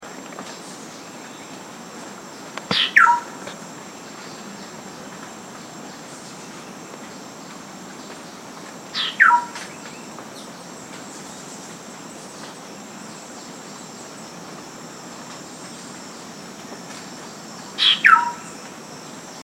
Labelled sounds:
Black-bellied Wren (Pheugopedius fasciatoventris)
- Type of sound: call
- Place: Costa Rica Puntarenas, Costa Rica
- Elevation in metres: 260
- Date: 2012-08-18 13:30